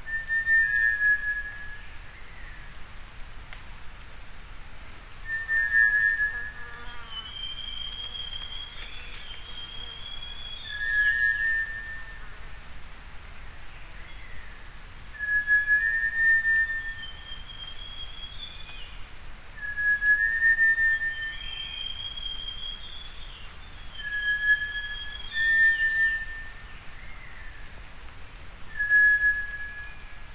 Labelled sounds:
Cinereous Tinamou (Crypturellus cinereus)
- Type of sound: song